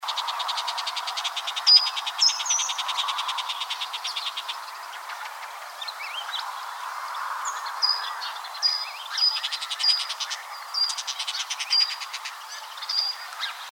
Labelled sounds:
Woodchat Shrike (Lanius senator)
- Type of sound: alarm call
- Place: Cerro de Hierro, Sevilla, Andalucía, Spain
- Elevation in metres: 700
- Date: 2023-07-10 07:30